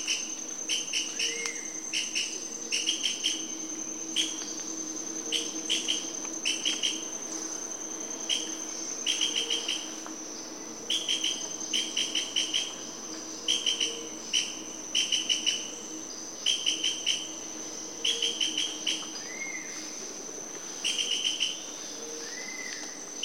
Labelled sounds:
Scale-crested Pygmy Tyrant (Lophotriccus pileatus)
- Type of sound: song